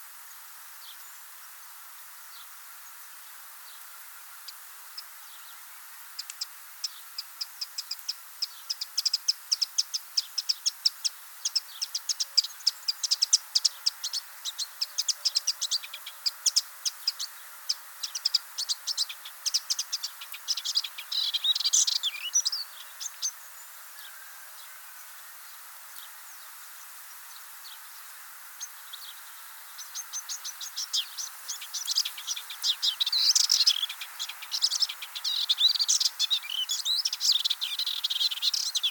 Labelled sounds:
Melodious Warbler (Hippolais polyglotta)